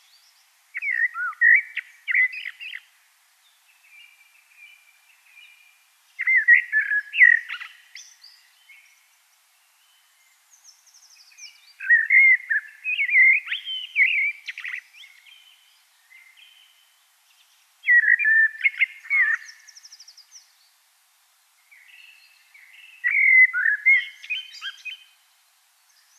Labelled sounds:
Common Blackbird (Turdus merula)
- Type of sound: song